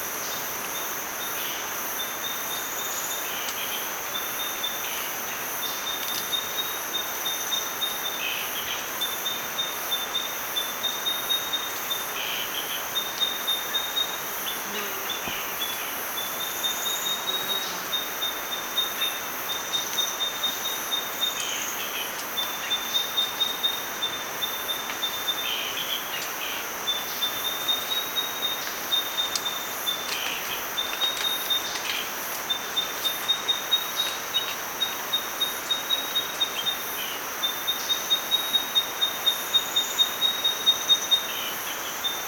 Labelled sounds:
Sharpe's Akalat (Sheppardia sharpei)
- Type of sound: call
- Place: Vikongwa camp and general area, Ndundulu, Udzungwa Mts, Tanzania
- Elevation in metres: 1385
- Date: 2018-11-03 11:59